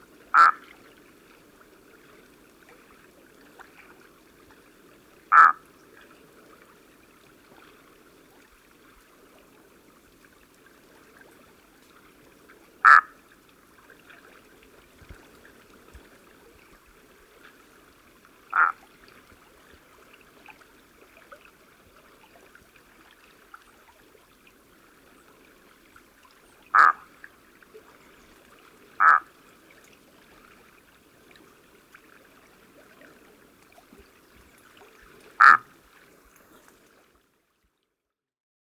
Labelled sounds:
Red-throated Loon (Gavia stellata)
- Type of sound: call